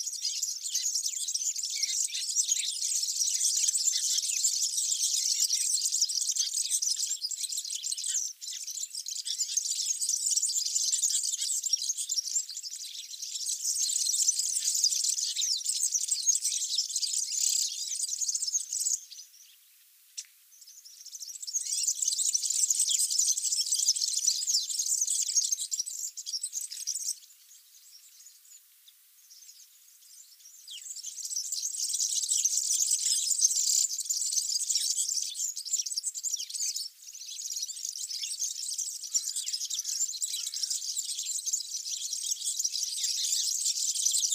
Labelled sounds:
European Serin (Serinus serinus)
- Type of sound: song